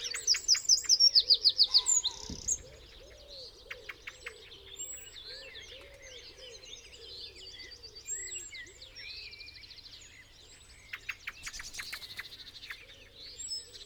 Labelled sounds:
Common Blackbird (Turdus merula)